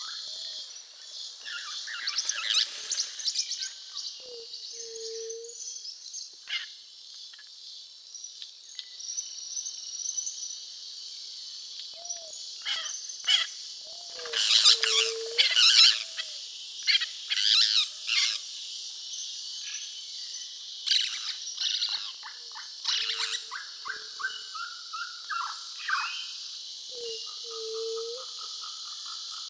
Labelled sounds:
Boat-billed Flycatcher (Megarynchus pitangua)
- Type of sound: call